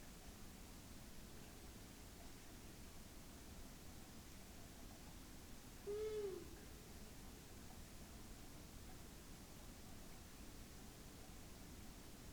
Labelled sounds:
Long-eared Owl (Asio otus)